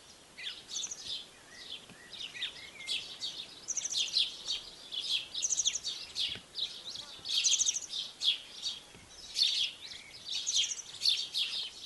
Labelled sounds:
House Sparrow (Passer domesticus)